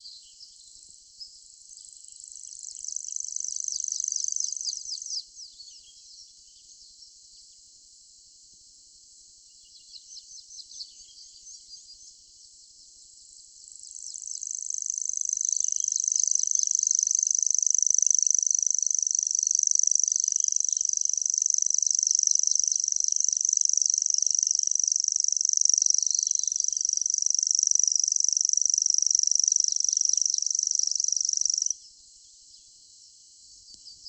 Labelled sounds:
Common Grasshopper Warbler (Locustella naevia)
- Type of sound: song
- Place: Berlin, Berlin, Germany
- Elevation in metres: 50
- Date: 2013-05-01 08:30